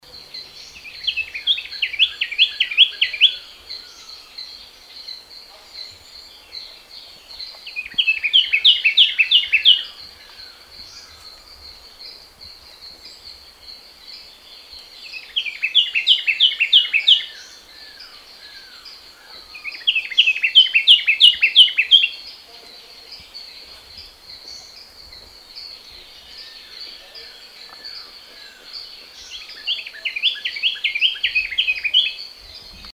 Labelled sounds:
Dark Newtonia (Newtonia amphichroa)
- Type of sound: song
- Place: Ranomafana National Park, Fianarantsoa, Madagascar
- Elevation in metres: 1100
- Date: 2013-12-21 10:00